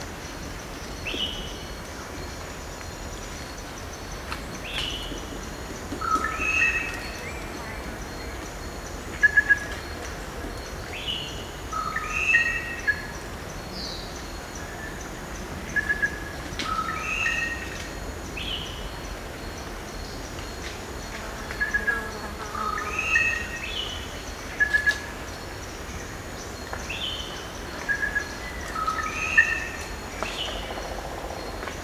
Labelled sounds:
Rufous Treepie (Dendrocitta vagabunda)
- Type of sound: song